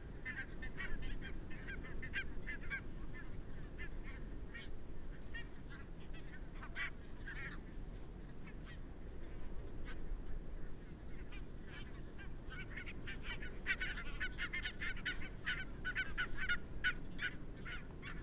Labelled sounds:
Barnacle Goose (Branta leucopsis)